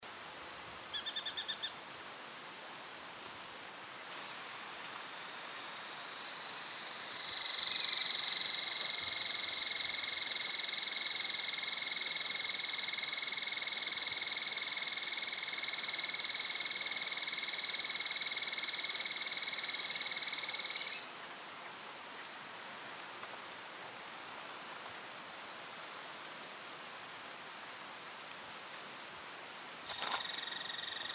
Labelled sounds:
Trilling Tapaculo (Scytalopus parvirostris)
- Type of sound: call, song
- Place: Corani, Chapare, Cochabamba, Bolivia
- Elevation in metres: 3300
- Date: 2021-02-25 16:14
- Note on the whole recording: DCB 831-2e